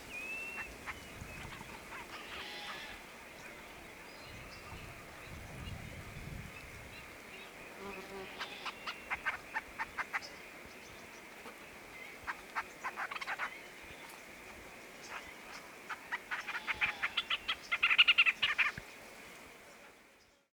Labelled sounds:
Northern Brownbul (Phyllastrephus strepitans)